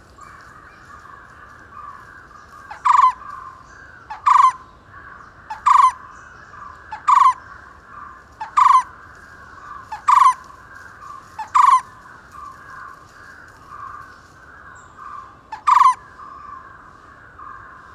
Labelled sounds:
White-cheeked Barbet (Psilopogon viridis)